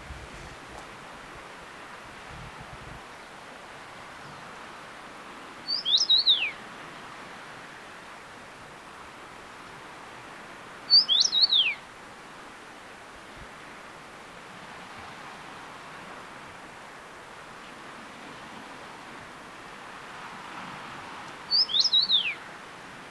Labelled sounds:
Common Rosefinch (Carpodacus erythrinus)
- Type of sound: song